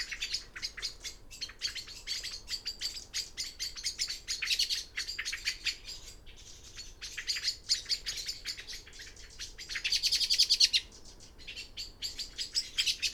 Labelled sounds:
Common Blackbird (Turdus merula)